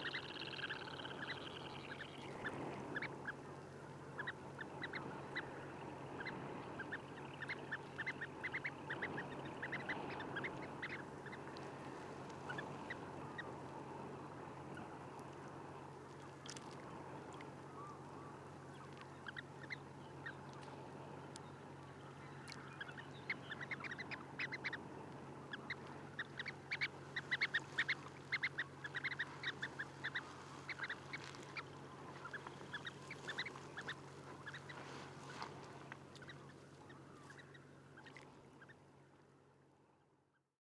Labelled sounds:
Red Phalarope (Phalaropus fulicarius)
- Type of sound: song